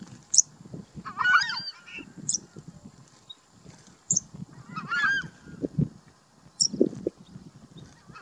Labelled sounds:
Correndera Pipit (Anthus correndera)
- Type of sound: call
- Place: Rincón de los Ciervos, Departamento de Artigas, Uruguay
- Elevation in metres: 60
- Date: 2021-08-06 16:00